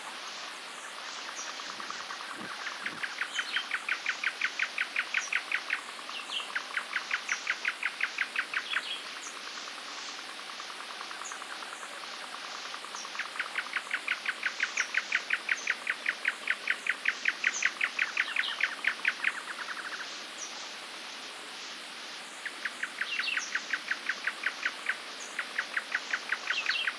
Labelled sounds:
Serra Antwren (Formicivora serrana)